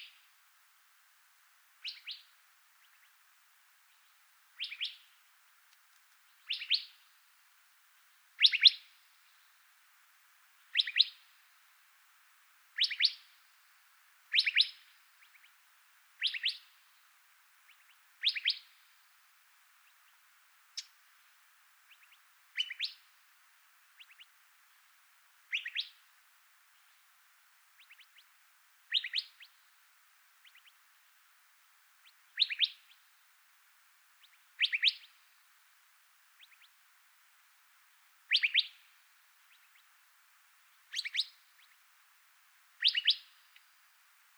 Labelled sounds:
Curve-billed Thrasher (Toxostoma curvirostre)